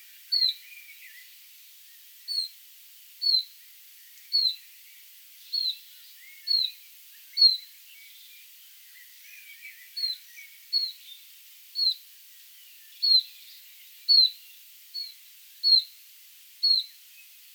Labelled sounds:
Mountain Chiffchaff (Phylloscopus sindianus)